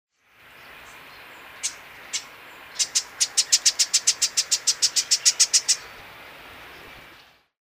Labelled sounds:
Marsh Wren (Cistothorus palustris)
- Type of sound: call
- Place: Dairymart Ponds, San Diego County, California, United States
- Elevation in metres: 10
- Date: 2018-10-26 07:26